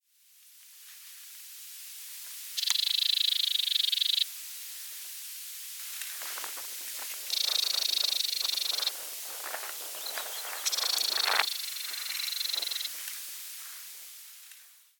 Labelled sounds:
African Desert Warbler (Curruca deserti)
- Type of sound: alarm call
- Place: Erg Chebbi, Morocco
- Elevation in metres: 750
- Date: 2019-10-13 12:00